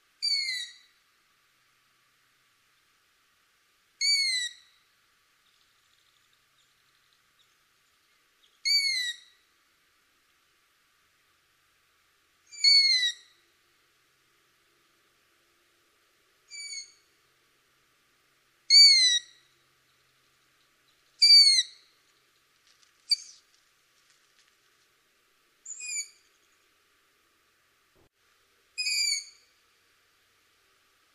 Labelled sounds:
Long-eared Owl (Asio otus)
- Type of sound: calls from juvenile